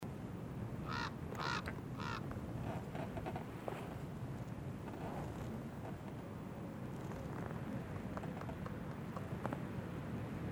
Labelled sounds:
Northern Raven (Corvus corax)
- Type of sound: call
- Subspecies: clarionensis
- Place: Isla San Benito Oeste, Baja California, Mexico
- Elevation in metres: 10
- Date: 2019-02-09 12:48
- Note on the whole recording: interval shortened at 0:18, then in flight one of the four in flight in the previous recording; and at 0:36, after which one of the four, briefly in flight in the high-pitched part, then perched near me; interval shortened at 2:58, after which lower-pitched bird one that I had not been recording, then the high-pitched one that I had, a third bird, silent, all flying off together; recording starts weak, gets good